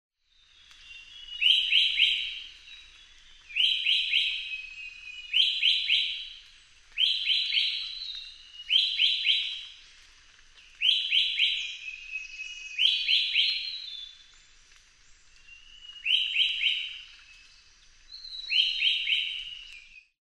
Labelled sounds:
Dusky Long-tailed Cuckoo (Cercococcyx mechowi)
- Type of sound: song
- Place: Royal Mile Budongo forest, Uganda
- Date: 2022-06-19 08:30